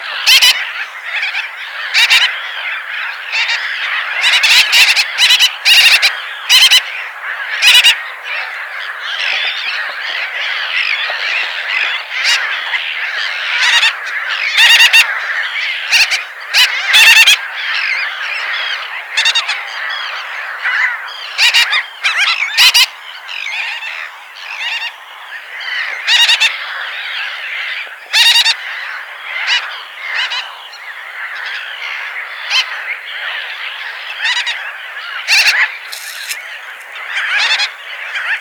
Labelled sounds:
Gull-billed Tern (Gelochelidon nilotica)
- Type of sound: flight call
- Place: Lansargues, Hérault, Occitanie, France
- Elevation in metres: 0
- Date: 2017-05-17 21:30